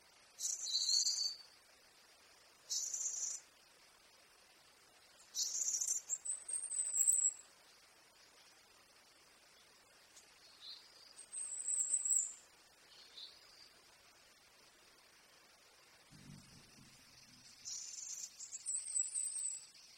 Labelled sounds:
Chestnut-crowned Warbler (Phylloscopus castaniceps)
- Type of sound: call, song
- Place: Tapan Road, West Sumatra, Sumatra, Indonesia
- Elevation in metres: 1100
- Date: 2015-03-02 09:30